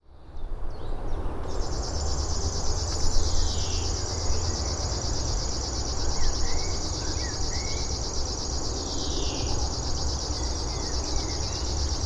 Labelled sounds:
River Warbler (Locustella fluviatilis)
- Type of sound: song
- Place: Werra-Meißner-Kreis (near Sontra), Kassel, Hesse, Germany
- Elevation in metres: 240
- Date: 2014-07-10 11:00